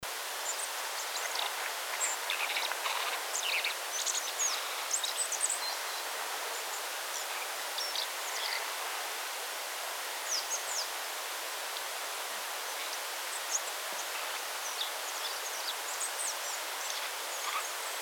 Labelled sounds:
White-throated Redstart (Phoenicurus schisticeps)
- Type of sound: subsong
- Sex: male
- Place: Jare, Lhuntse, Bhutan
- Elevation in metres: 3300
- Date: 2019-11-12 14:38
- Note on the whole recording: Uttered from a bush some 10m below me on a rocky/shrubby slope, singing very softly